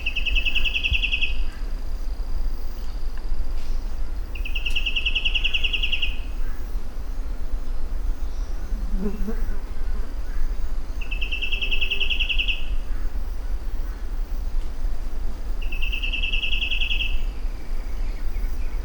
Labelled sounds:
Trilling Gnatwren (Ramphocaenus melanurus)
- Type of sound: song